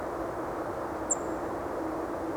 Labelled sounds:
Song Thrush (Turdus philomelos)
- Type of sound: nocturnal flight call
- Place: Forêt de Sénart (near Montgeron), Essonne, Île-de-France, France
- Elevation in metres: 90
- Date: 2018-09-11 06:05